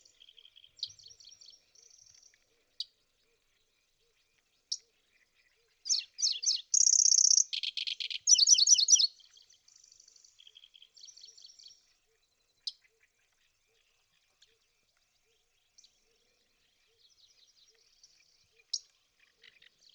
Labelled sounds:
Pallas's Grasshopper Warbler (Helopsaltes certhiola)
- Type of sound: song